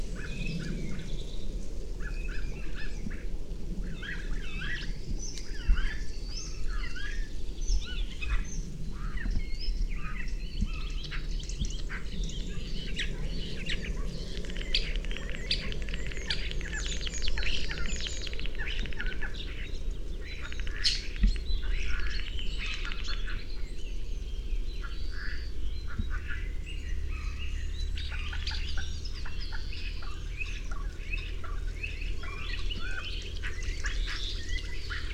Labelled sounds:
Common Starling (Sturnus vulgaris)
- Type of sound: song
- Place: Sandebo, Linköping Municipality, Östergötlands län, Sweden
- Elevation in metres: 110
- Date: 2021-04-11 11:00
- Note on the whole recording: Imitations: Common Gull 0:00, Tawny Owl 0:03, Fieldfare 0:12, Greater spotted woodpecker 0:14, Jackdaw 0:17 2:04, Mallard 0:22, Common moorhen 0:27, Eurasian Coot 0:36 2:19, Blackbird Call 0:49, Blackbird Song 3:07, Northern Lapwing 1:13